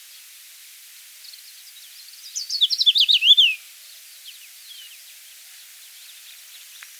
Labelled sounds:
Mangrove Warbler (Setophaga petechia)
- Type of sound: call
- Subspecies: rhizophorae
- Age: adult
- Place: Topolobampo, Ahome, Sinaloa, Mexico
- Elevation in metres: 40
- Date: 2020-06-03 07:00